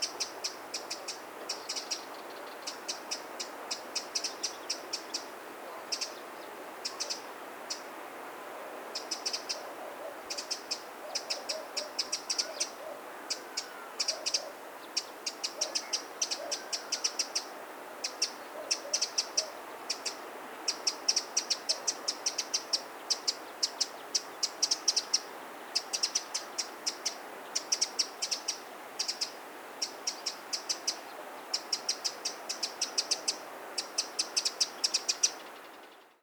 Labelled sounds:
Eurasian Wren (Troglodytes troglodytes)
- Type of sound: alarm call